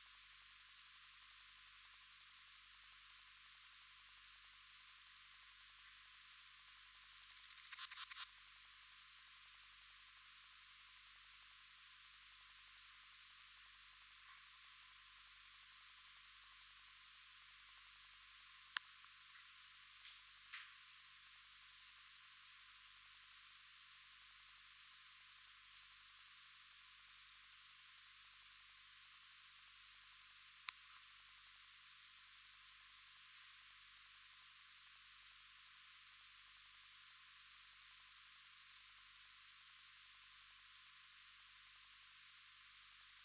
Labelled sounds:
Uromenus maroccanus
- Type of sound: calling song